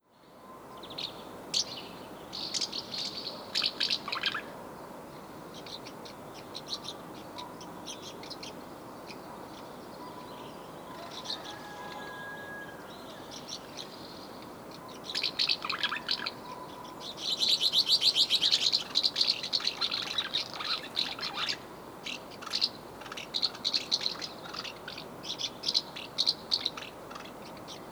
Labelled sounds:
Common House Martin (Delichon urbicum)
- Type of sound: call, song
- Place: Villablino, León, Castilla y León, Spain
- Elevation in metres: 1000
- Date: 2023-04-07 08:00
- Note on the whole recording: Birds calling from a nest in my house